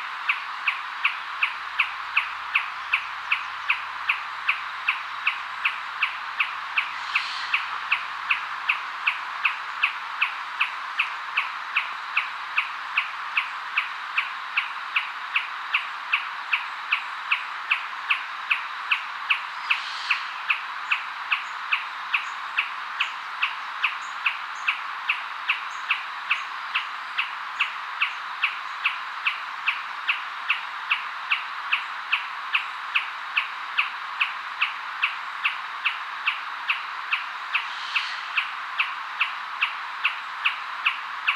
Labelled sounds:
Rufous-vented Tapaculo (Scytalopus femoralis)
- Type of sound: song